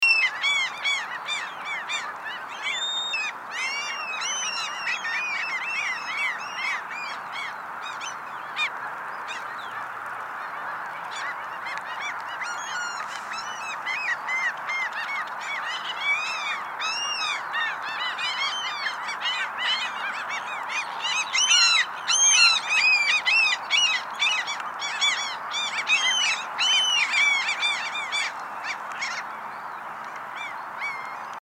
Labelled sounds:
Common Gull (Larus canus)
- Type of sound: call
- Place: Westchester Lagoon, Anchorage, Anchorage, Alaska, United States
- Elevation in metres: 0
- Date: 2015-06-11 06:24